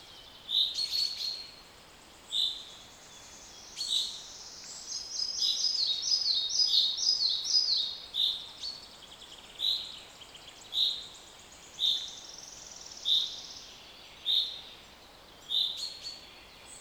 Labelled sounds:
Red-breasted Flycatcher (Ficedula parva)
- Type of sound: song